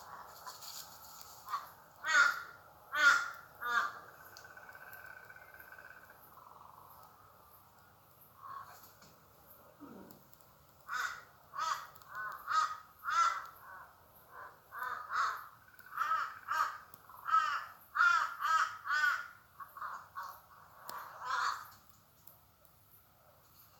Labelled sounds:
Torresian Crow (Corvus orru)